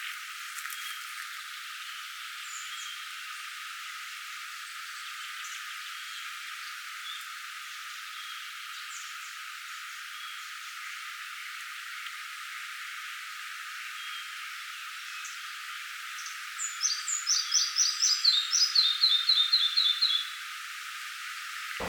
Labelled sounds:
Red-breasted Flycatcher (Ficedula parva)
- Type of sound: song